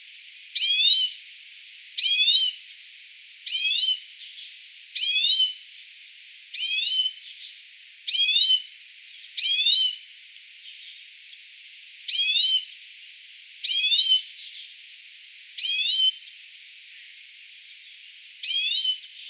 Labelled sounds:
European Greenfinch (Chloris chloris)